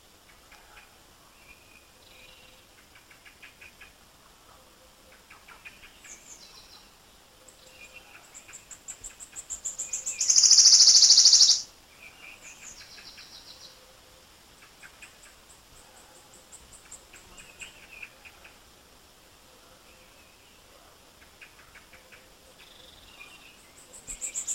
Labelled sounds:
Wood Warbler (Phylloscopus sibilatrix)